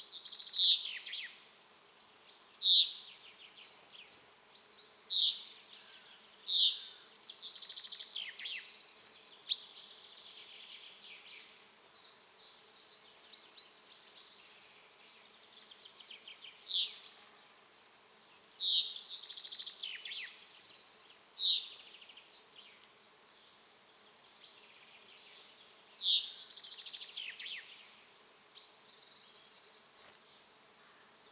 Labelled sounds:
Common Chaffinch (Fringilla coelebs)
- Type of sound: call